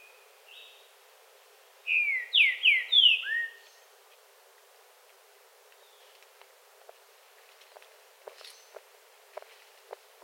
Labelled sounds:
Green-winged Saltator (Saltator similis)
- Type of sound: song